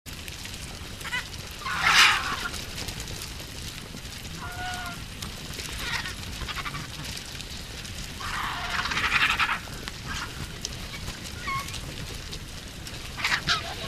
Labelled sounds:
Griffon Vulture (Gyps fulvus)
- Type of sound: call
- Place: Ainsa (near Aínsa), Huesca, Aragón, Spain
- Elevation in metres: 800
- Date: 2017-04-27
- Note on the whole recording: Buitres disputándose los restos de despiece de ganado como tripas y cabezas que arrojan en un muladar